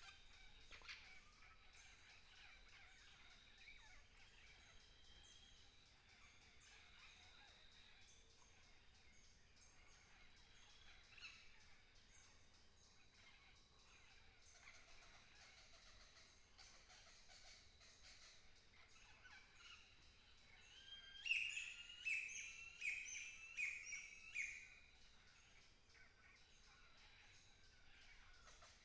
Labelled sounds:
Scaly-naped Amazon (Amazona mercenarius)
- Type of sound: call